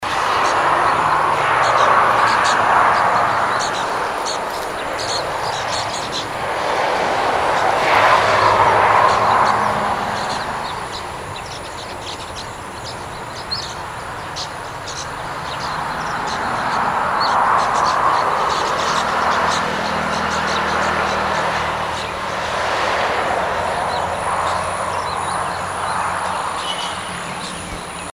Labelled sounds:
Bronze Mannikin (Spermestes cucullata)
- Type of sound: call
- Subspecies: cucullata
- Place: Edea, Cameroon
- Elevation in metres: 40
- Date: 2012-03-25